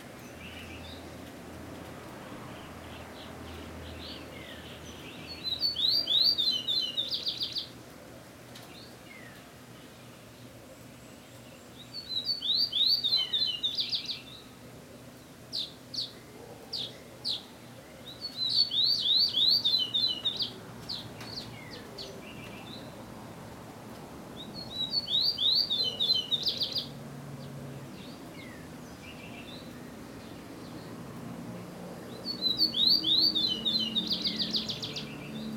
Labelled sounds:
Morelet's Seedeater (Sporophila morelleti)
- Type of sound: song